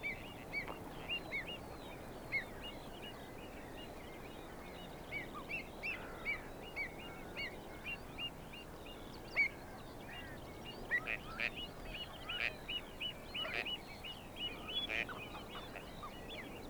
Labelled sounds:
Gadwall (Mareca strepera)
- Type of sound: call